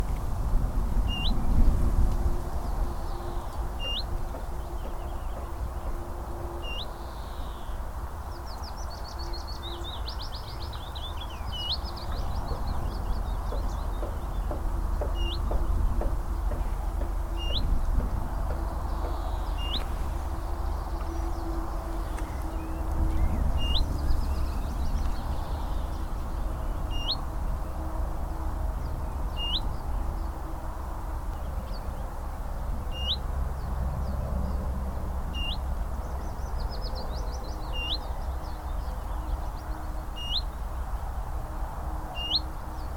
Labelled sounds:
Willow Warbler (Phylloscopus trochilus)
- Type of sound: call
- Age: adult
- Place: Loch Flemington, Highland Council, Scotland, United Kingdom
- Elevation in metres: 40
- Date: 2020-06-03 14:30